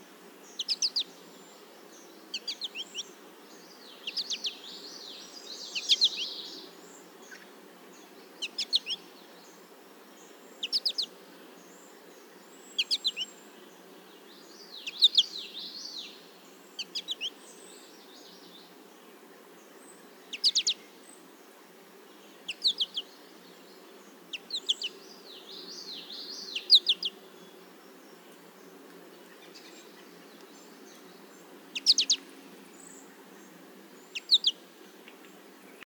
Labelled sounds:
American Goldfinch (Spinus tristis)
- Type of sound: call